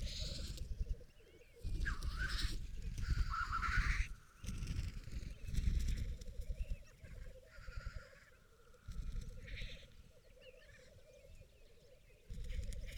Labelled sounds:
Black Grouse (Lyrurus tetrix)